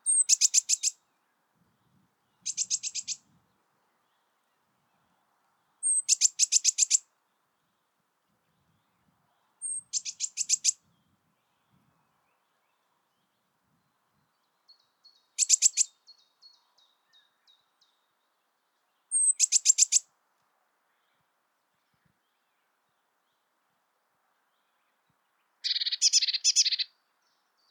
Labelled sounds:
Eurasian Blue Tit (Cyanistes caeruleus)
- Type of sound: call